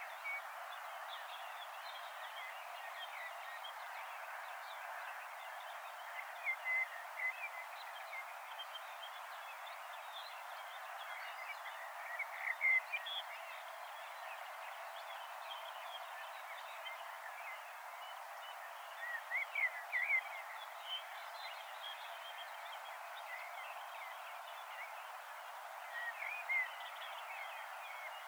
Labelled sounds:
Common Blackbird (Turdus merula)
- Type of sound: song